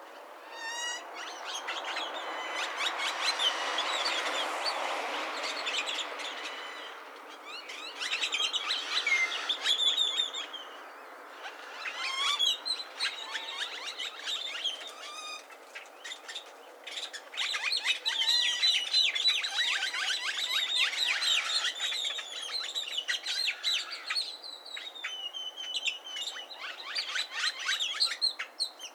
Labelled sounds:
Great-tailed Grackle (Quiscalus mexicanus)